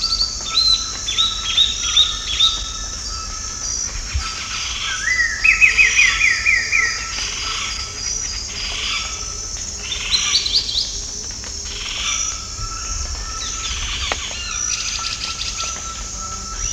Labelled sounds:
Lawrence's Thrush (Turdus lawrencii)
- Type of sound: song